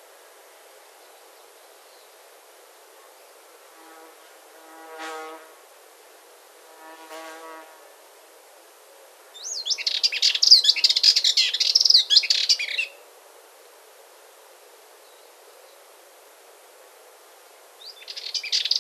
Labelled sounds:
Sardinian Warbler (Curruca melanocephala)
- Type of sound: song